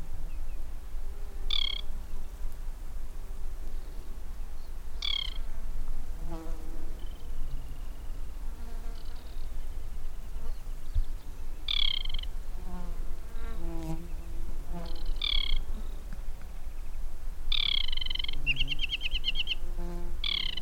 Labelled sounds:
Aquatic Warbler (Acrocephalus paludicola)
- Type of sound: song